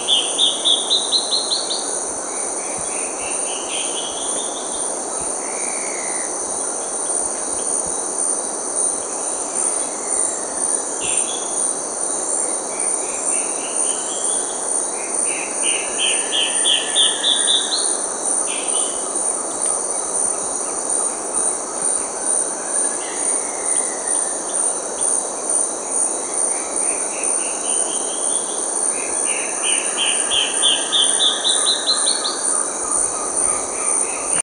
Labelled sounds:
Saturnine Antshrike (Thamnomanes saturninus)
- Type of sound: song